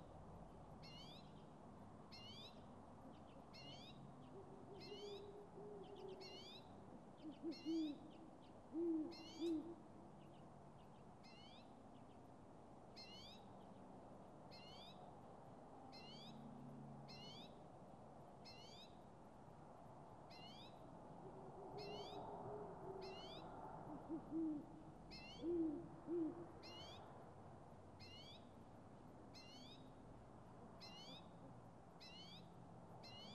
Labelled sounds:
Great Horned Owl (Bubo virginianus)
- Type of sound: call